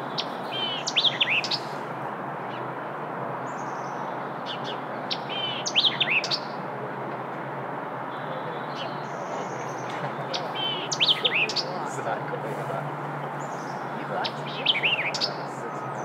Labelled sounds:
White-eyed Vireo (Vireo griseus)
- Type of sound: song